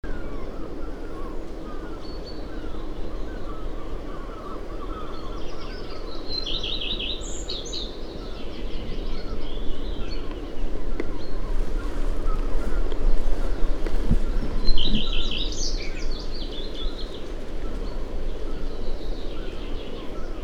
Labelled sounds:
Common Redstart (Phoenicurus phoenicurus)
- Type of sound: song
- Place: Oude Kooi, Vlieland, Netherlands
- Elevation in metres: 0
- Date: 2011-05-03 12:33
- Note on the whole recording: Quite a few imitations of Dutch birds. Here is a partial list. Chiffchaff: 1:37 Treecreeper: 2:15 , 7:32, 11:09 Whimbrel: Great Tit: 2:42 , 4:33 , 5:16 , 5:50, 7:16, 8:05, 8:46 Curlew: 6:38 Wood Warbler/Wren: 7:50 Blackbird: 9:10 Greenshank: 10:02